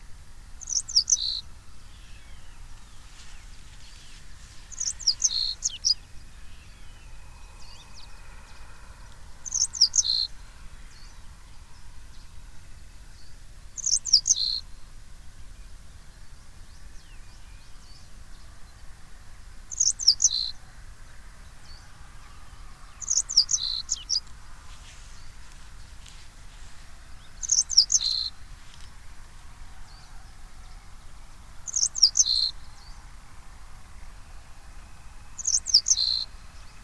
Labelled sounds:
Hellmayr's Pipit (Anthus hellmayri)
- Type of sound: song
- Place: Aparados da Serra, Rio Grande do Sul, Brazil
- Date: 2005-08-04 07:30
- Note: ID certainty 90%. (Archiv. tape 380 side A track 15 seq. A)